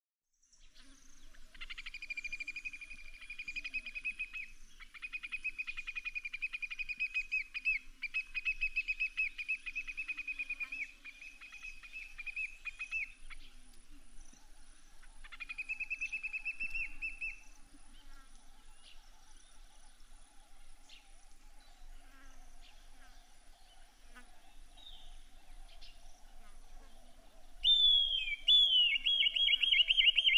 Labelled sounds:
Forbes's Plover (Charadrius forbesi)
- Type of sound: call
- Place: Mole National Park, Ghana
- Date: 2022-03-17 17:30